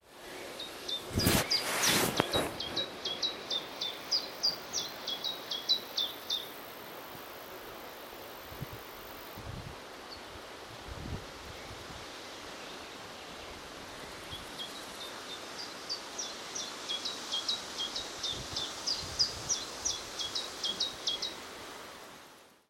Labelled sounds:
Common Chiffchaff (Phylloscopus collybita)
- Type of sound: aberrant, song
- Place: Palupõhja, Elva vald, Tartu maakond, Estonia
- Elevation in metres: 40
- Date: 2018-06-19 19:00